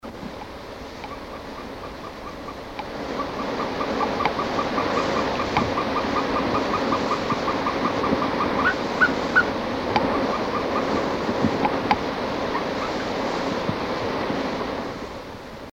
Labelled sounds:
Blackish Tapaculo (Scytalopus latrans)
- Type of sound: duet
- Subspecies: latrans
- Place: Pichincha: 6 km WNW Lloa, Volcán Pichincha, Ecuador
- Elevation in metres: 2700
- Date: 1984-07-21